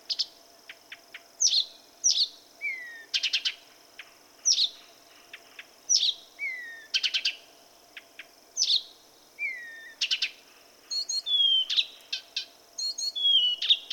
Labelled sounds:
Blyth's Reed Warbler (Acrocephalus dumetorum)